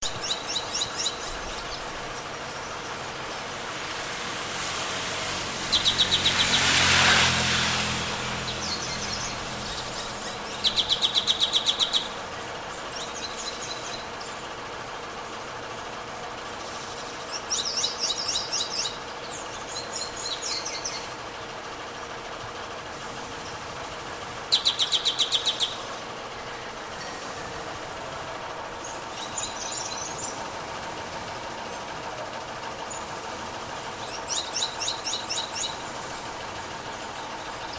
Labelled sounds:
Carib Grackle (Quiscalus lugubris)
- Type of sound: song
- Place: Barbosa, Antioquia, Colombia
- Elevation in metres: 1100
- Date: 2015-02-15 09:15
- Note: Around 3 individuals performing their singing from 3 palms (Arecacea) on the roadside. Close to a restaurant for truckers (it explains the sound of trucks). It is important to stand out the fact that the singing was performed in a special position while perched: raised and folded wings, each wing taking a form like this: ⋏, just a little above the head of the bird. Before each note the bird seemed to be slightly inflated and puffy (like it was taking some air) and then after the note seemed to be getting back to the original "not-puffy" state. And repeated this all over again (although this was so fast, cause there is a really short interval between notes)